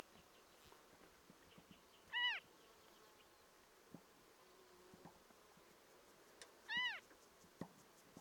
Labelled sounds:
Eastern Marsh Harrier (Circus spilonotus)
- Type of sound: display flight
- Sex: male
- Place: Rashaant, Bulgan, Mongolia
- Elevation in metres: 1300
- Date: 2018-06-21 10:00